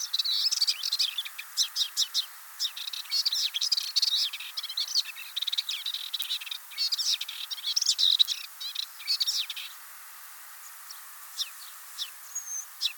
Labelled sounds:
Melodious Warbler (Hippolais polyglotta)